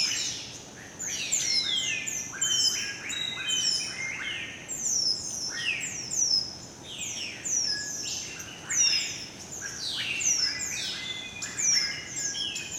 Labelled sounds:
Melodious Blackbird (Dives dives)
- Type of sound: call